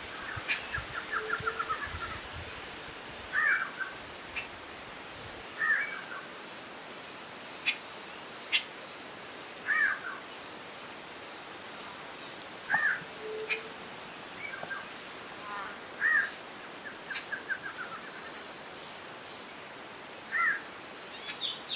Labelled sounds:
Black-crowned Tityra (Tityra inquisitor)
- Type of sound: song